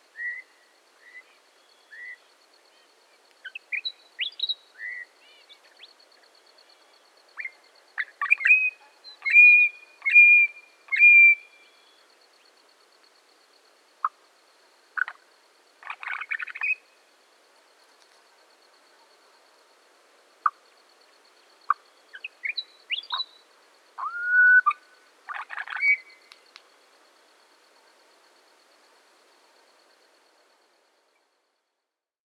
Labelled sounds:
Spiny-cheeked Honeyeater (Acanthagenys rufogularis)